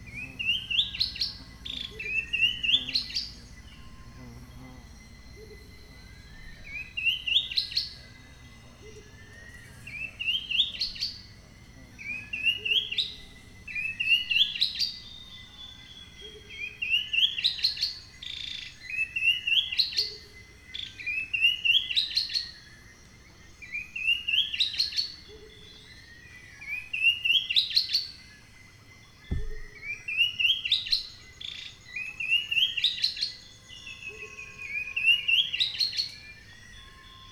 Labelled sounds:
Grey-throated Leaftosser (Sclerurus albigularis)
- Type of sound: song